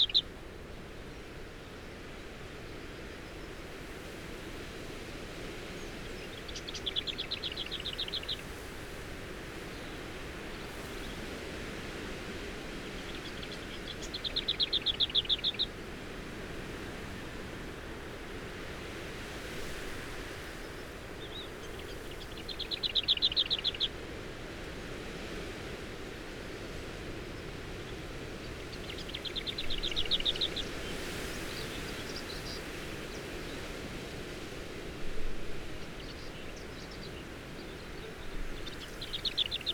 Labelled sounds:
Lesser Whitethroat (Curruca curruca)
- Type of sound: song